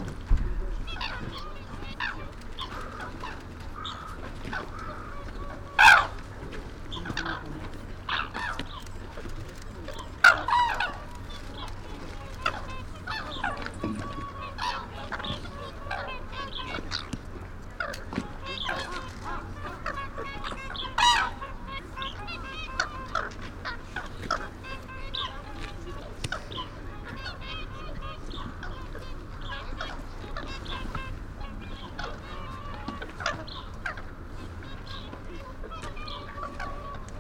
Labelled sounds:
Red-crowned Crane (Grus japonensis)
- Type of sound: call